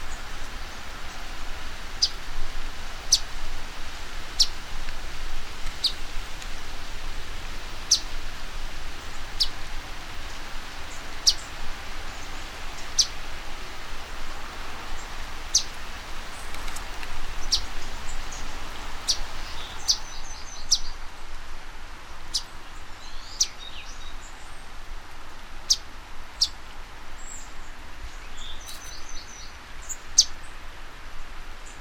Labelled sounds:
American Yellow Warbler (Setophaga aestiva)
- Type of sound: call